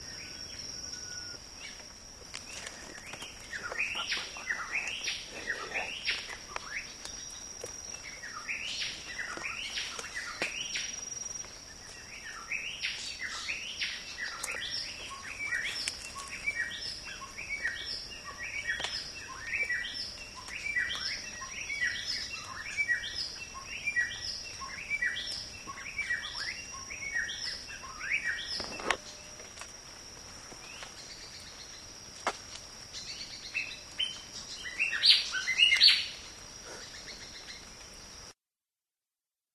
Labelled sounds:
Fiji Whistler (Pachycephala vitiensis)
- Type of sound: song
- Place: Vidawa, Taveuni, Fiji Isles, Fiji
- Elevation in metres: 100
- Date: 2008-06-10 09:00
- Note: This is the race found on Taveuni recorded whilst filming Silktail